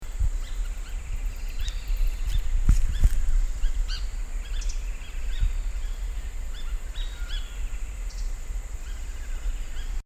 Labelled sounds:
Fuscous Honeyeater (Ptilotula fusca)
- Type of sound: call
- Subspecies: subgermana
- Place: Kaban, QLD, Australia
- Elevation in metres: 950
- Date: 2011-12-06 8:00
- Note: Taxonomic status of this subspecies a long-standing question